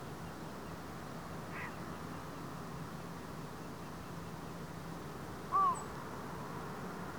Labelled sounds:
Eurasian Bittern (Botaurus stellaris)
- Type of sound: nocturnal flight call
- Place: Hachmühlen, Niedersachsen, Germany
- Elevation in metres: 110
- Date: 2021-03-24 03:56